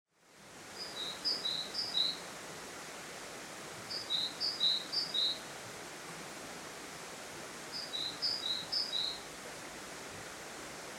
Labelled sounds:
Great Tit (Parus major)
- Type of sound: song
- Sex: male
- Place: Ireland, Kingscourt, County Cavan
- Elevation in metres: 60
- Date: 2021-02-01 12:30
- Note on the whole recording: -Great Tit Song. Recorded next to stream in Dún A Rí Forest Park